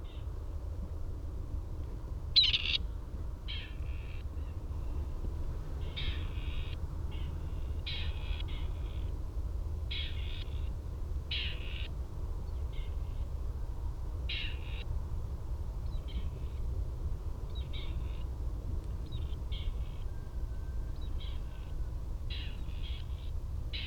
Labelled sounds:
Grey Partridge (Perdix perdix)
- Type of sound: call